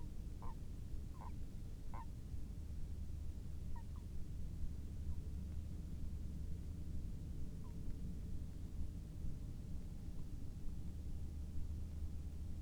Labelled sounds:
Common Toad (Bufo bufo)
- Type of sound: advertisement call